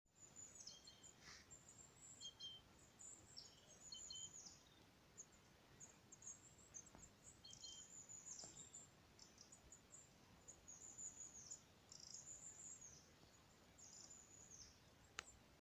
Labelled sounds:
Great Tit (Parus major)
- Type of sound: call
- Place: Allons, Lot-et-Garonne, Nouvelle-Aquitaine, France
- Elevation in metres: 140
- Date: 2020-01-13 11:07
- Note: • Vegetation type: pinewood • Bird near to canopy, probably flying • Weather: foggy, around 6°C • Focal sound in two tones